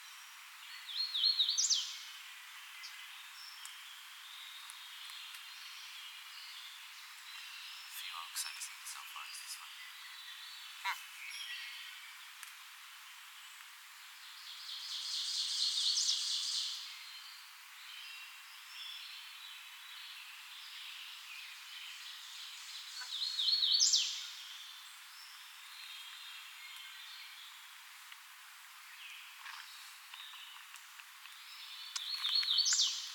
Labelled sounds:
Hooded Warbler (Setophaga citrina)
- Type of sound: song
- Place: Hopewell Township, Mercer County, New Jersey, United States
- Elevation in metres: 40
- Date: 2022-05-27 08:30